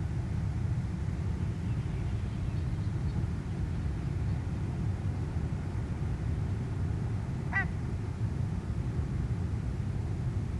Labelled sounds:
Barnacle Goose (Branta leucopsis)
- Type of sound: nocturnal flight call